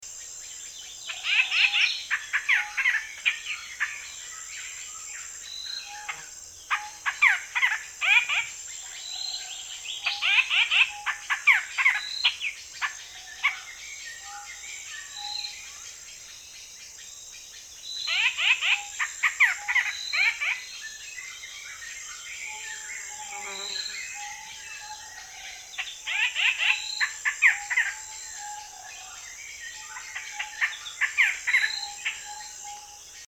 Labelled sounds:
Grey-olive Greenbul (Phyllastrephus cerviniventris)
- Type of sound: song
- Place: Ntanda Cottage, Chingola, Copperbelt Province, Zambia
- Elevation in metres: 1300
- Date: 2024-01-06